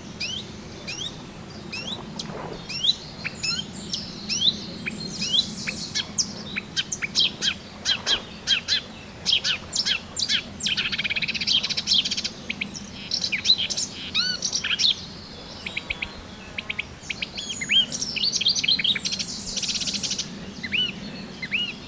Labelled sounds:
Marsh Warbler (Acrocephalus palustris)
- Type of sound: song